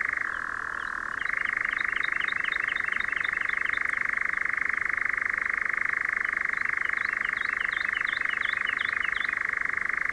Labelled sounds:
European Nightjar (Caprimulgus europaeus)
- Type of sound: song